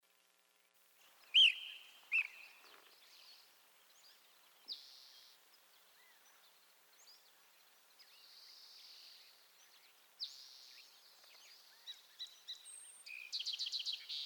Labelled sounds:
Ash-throated Flycatcher (Myiarchus cinerascens)
- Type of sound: call
- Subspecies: cinerascens
- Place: Sweetwater River, SDNWR, San Diego County, United States
- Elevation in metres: 90
- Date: 2001-05-13 08:00
- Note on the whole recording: variety of calls